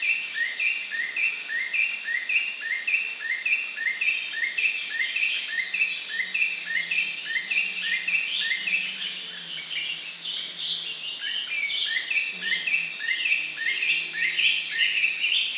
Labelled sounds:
Rufous-tailed Tailorbird (Orthotomus sericeus)
- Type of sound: song